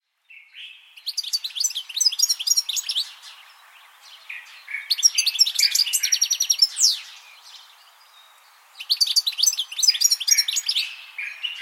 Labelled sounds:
European Goldfinch (Carduelis carduelis)
- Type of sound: song
- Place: Taroudant, Morocco
- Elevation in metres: 240
- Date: 2017-03-07 08:30